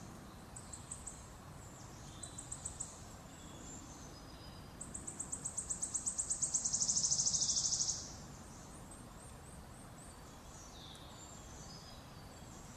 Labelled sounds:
Wood Warbler (Phylloscopus sibilatrix)